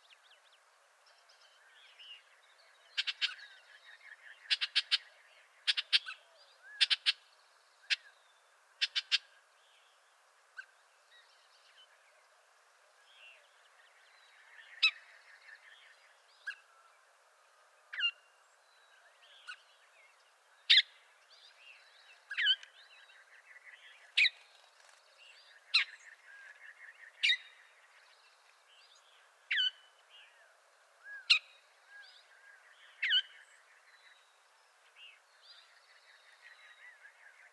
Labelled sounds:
Bullock's Oriole (Icterus bullockii)
- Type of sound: dawn calling